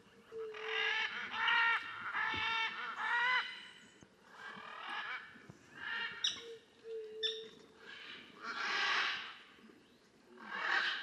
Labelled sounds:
Military Macaw (Ara militaris)
- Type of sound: call